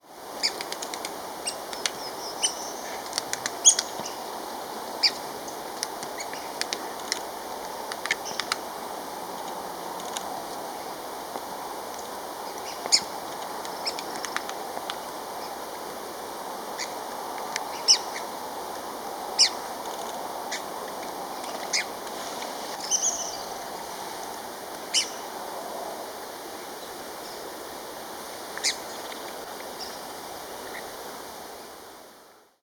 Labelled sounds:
Red-cockaded Woodpecker (Leuconotopicus borealis)
- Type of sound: call
- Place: Bethel Bike Trails, De Soto National Forest, Jackson County, Mississippi, United States
- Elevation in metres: 30
- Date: 2019-03-18 07:36